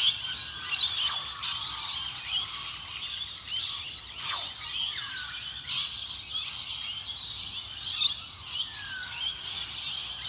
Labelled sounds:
Pheasant Coucal (Centropus phasianinus)
- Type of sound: call